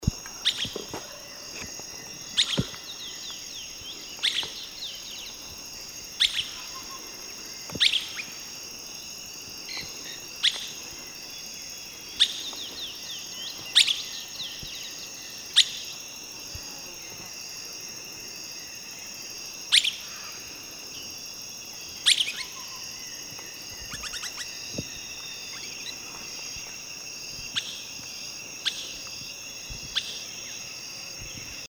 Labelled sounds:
Streaked Flycatcher (Myiodynastes maculatus)
- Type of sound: call
- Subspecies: solitarius
- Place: Portillo, S of Iberia, Madre de Dios, Peru
- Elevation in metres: 300
- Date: 2011-11-20 06:05
- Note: Natural calls from a bird along the edge of a cornfield. Puttering sounds were vocalizations given while flying between perches. Seemed to be investigating a hole in a large snag (for nesting?)